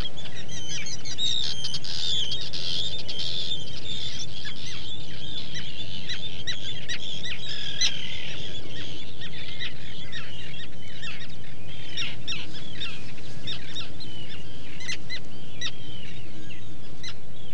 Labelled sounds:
Arctic Tern (Sterna paradisaea)
- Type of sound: flight call